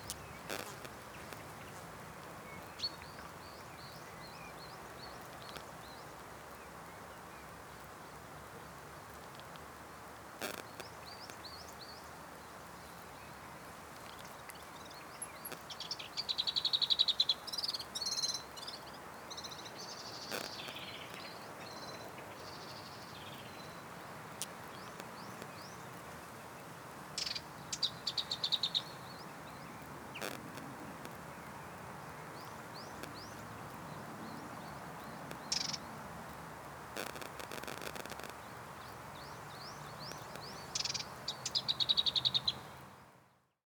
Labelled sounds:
Lesser Whitethroat (Curruca curruca)